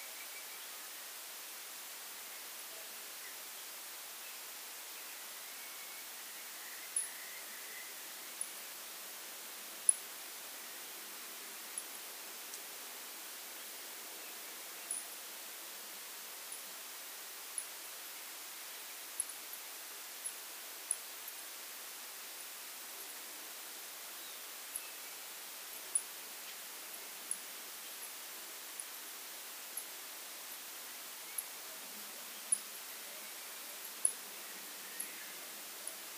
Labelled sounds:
Eurasian Whimbrel (Numenius phaeopus)
- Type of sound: nocturnal flight call